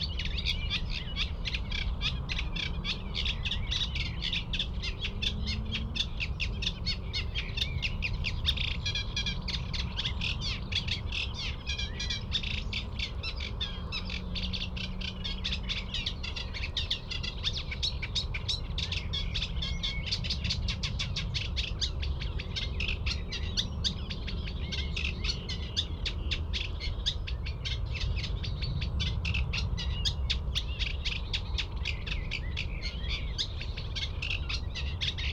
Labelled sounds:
Eurasian Reed Warbler (Acrocephalus scirpaceus)
- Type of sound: song
- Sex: male
- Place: Houghton Regis, Central Bedfordshire, England, United Kingdom
- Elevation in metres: 120
- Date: 2005-05-15 06:20
- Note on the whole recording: Reed warbler song ... Houghton Regis chalk pit ... not filtered ... parabolic ... back ground noise